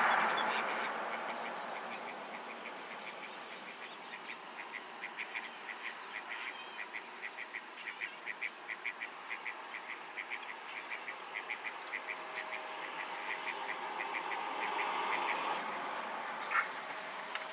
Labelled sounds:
Hawaiian Duck (Anas wyvilliana)
- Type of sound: call